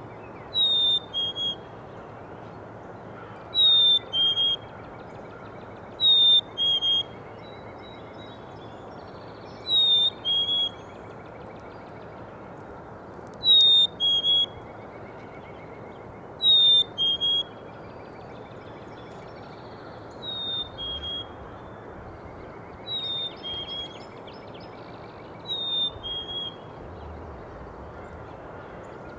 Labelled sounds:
Black-capped Chickadee (Poecile atricapillus)
- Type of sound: song